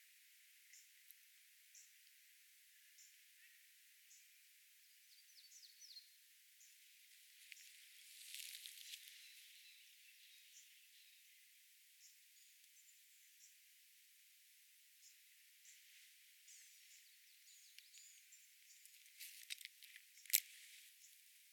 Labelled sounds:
Yellow-throated Warbler (Setophaga dominica)
- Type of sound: song